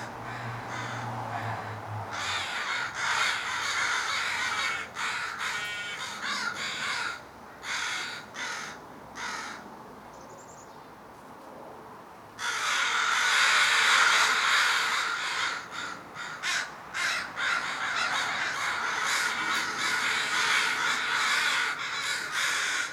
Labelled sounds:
American Crow (Corvus brachyrhynchos)
- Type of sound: call